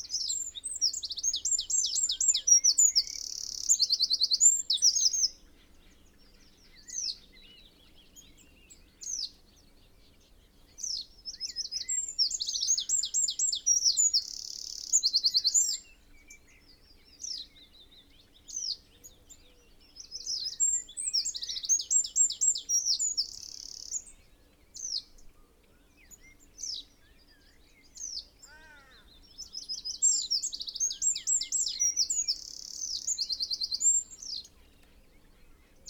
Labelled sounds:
Western Yellow Wagtail (Motacilla flava)